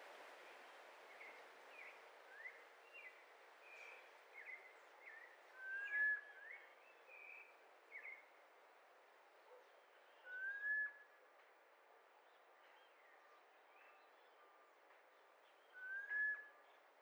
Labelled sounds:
Lesser Ground Cuckoo (Morococcyx erythropygus)
- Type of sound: call